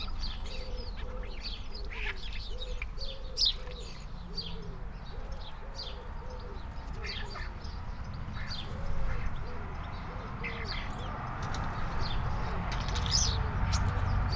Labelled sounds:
Common Starling (Sturnus vulgaris)